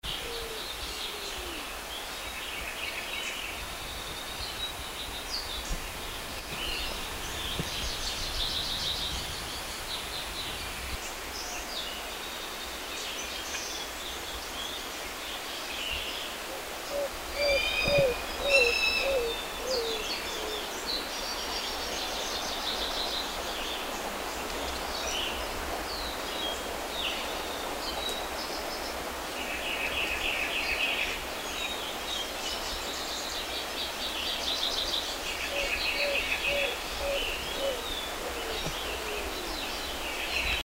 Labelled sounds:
Greater Roadrunner (Geococcyx californianus)
- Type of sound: song
- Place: Lost Maples State Park, Bandera County, Texas, United States
- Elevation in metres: 550
- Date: 2013-06-28 11:30
- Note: Unseen bird in thick brush and bushy, juniper habitat. Filtered for background noise